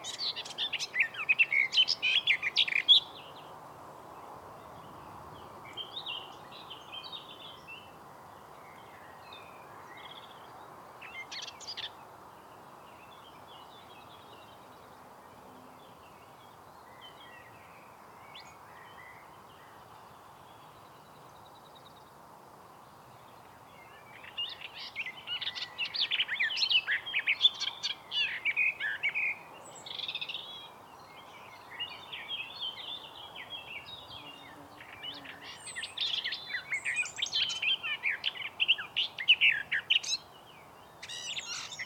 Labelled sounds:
Garden Warbler (Sylvia borin)
- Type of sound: song